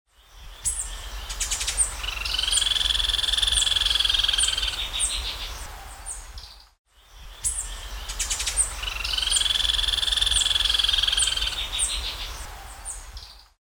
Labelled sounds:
Scarlet-backed Woodpecker (Veniliornis callonotus)
- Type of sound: call
- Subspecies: callonotus
- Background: Pacific Antwren (Myrmotherula pacifica)
- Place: Esmeraldas: Playa de Oro, village and vicinity, Río Santiago, Ecuador
- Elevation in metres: 60
- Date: 1996-10-14
- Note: Moore et al. 2013: Bird Sounds of Ecuador DVD Looped once and edited